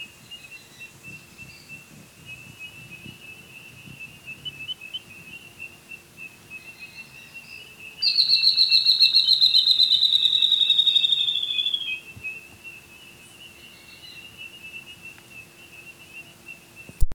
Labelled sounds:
Sierra Nevada Antpitta (Grallaria spatiator)